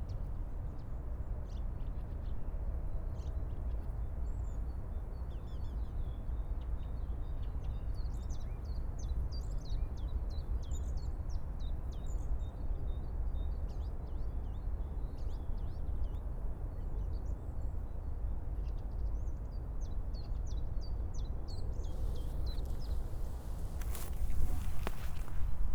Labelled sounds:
Common Chiffchaff (Phylloscopus collybita)
- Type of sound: song